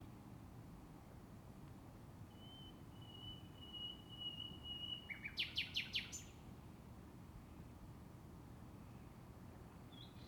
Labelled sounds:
Common Nightingale (Luscinia megarhynchos)
- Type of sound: song
- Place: El Prat de Llobregat (Barcelona), Catalunya, Spain
- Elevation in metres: 0
- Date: 2015-05-08 02:50
- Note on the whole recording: Inedited recording done with a Zoom H2n in the Llobregat Delta, near to the airport